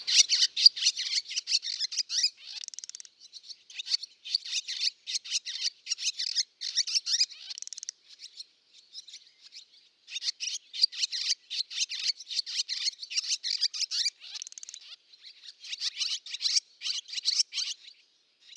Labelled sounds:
Barn Swallow (Hirundo rustica)
- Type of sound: alarm call, call, flight call, song
- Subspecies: tytleri
- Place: Road to Teplie Ozera, Irkutsk Oblast, Russian Federation
- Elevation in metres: 480
- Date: 2019-06-20 05:00